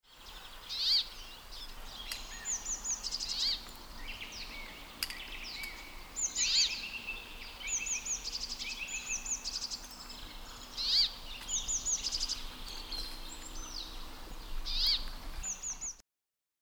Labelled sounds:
Brambling (Fringilla montifringilla)
- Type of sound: call
- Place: Gmina Lipowiec Kościelny, mławski, mazowieckie, Poland
- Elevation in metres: 160
- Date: 2017-04-01 07:00